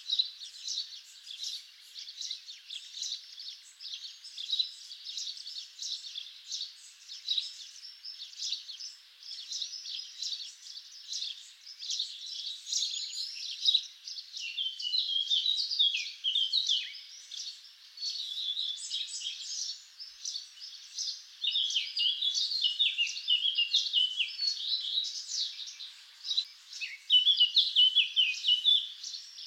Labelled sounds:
Eurasian Blackcap (Sylvia atricapilla)
- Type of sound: song